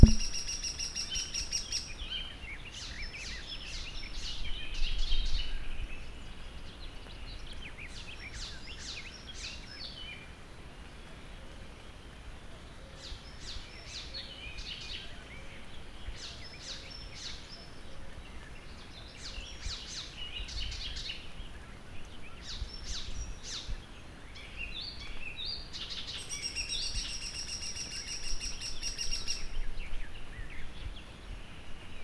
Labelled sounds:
Lesser Spotted Woodpecker (Dryobates minor)
- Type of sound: call
- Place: Gmina Radzymin (near Popielarze), Wołomin County, Masovian Voivodeship, Poland
- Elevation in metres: 80
- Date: 2014-06-07 07:00